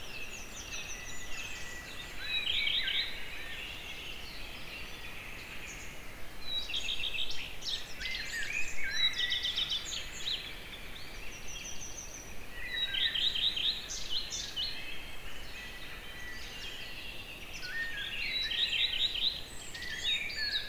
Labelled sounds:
Common Redstart (Phoenicurus phoenicurus)
- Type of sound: song
- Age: adult
- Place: Dubrava, Brescki rajon, Brest Region, Belarus
- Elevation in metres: 160
- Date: 2021-05-20 05:00